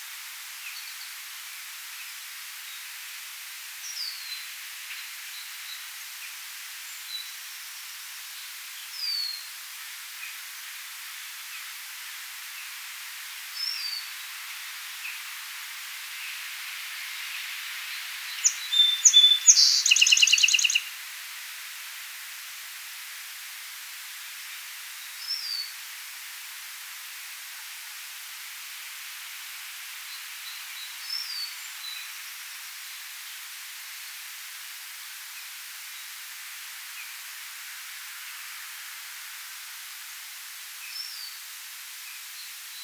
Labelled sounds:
Lesser Goldfinch (Spinus psaltria)
- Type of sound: call
- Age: adult
- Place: 2310 North Wygant Street, North Portland, Multnomah County, Oregon, United States
- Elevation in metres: 60
- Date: 2021-04-27 13:12